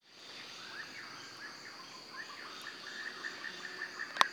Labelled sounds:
Black-hooded Laughingthrush (Garrulax milleti)
- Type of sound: song
- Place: Kon Plong District, Kon Tum province, Vietnam
- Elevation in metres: 1200
- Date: 2013-10-01 09:30